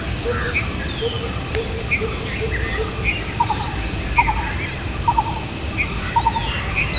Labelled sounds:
Lesser Coucal (Centropus bengalensis)
- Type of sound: call
- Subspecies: bengalensis
- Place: Kerala Agricultural University, Thrissur, Kerala, India
- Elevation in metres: 40
- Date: 2015-06-14 07:00